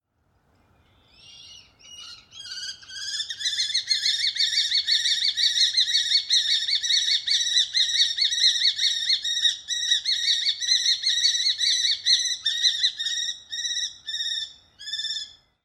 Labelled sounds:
Common Kestrel (Falco tinnunculus)
- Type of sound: call
- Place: Väster-Stormyran, Lycksele, Västerbottens, Sweden
- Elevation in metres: 460
- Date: 2020-05-26 06:00
- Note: Presumed breeding site